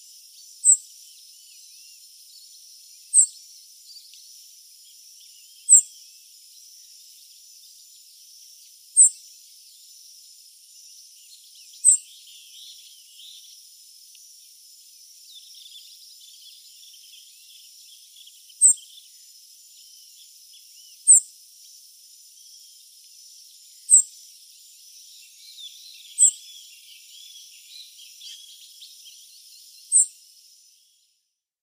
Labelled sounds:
Blue Dacnis (Dacnis cayana)
- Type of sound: call
- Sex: female
- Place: Reserva Ecológica de Guapi Açu (REGUA), RJ, Brazil
- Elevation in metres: 30
- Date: 2015-10-09 16:30